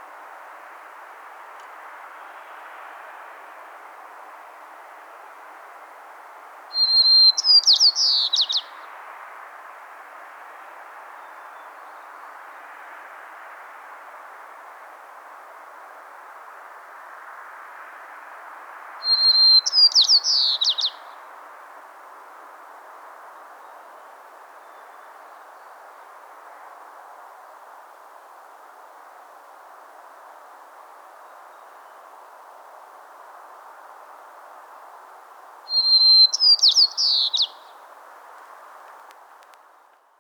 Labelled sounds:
White-crowned Sparrow (Zonotrichia leucophrys)